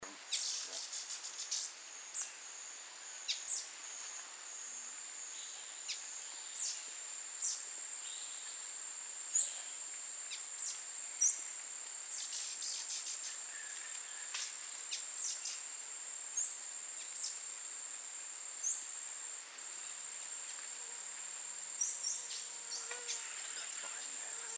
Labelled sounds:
White-shouldered Tanager (Loriotus luctuosus)
- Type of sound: call
- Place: Lago Sandoval, Madre de Dios, Peru
- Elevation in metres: 200
- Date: 2013-12-06 11:00